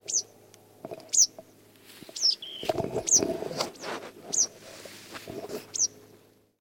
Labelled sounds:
Eastern Yellow Wagtail (Motacilla tschutschensis)
- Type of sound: call
- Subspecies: plexa
- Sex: male
- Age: adult
- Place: Tiksi, Bulunsky District, Respublika Sakha (Yakutiya), Russian Federation
- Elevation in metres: 50
- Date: 2016-07-13 08:18
- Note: Male without supercilium. Same as in XC676069